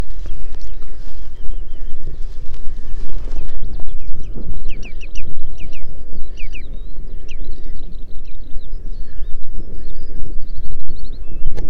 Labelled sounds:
Lesser Yellowlegs (Tringa flavipes)
- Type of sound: call
- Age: adult, uncertain
- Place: Tacumshin Lake (East End), County Wexford, Ireland
- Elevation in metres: 0
- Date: 2022-03-26 07:30
- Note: Deliberate sound recording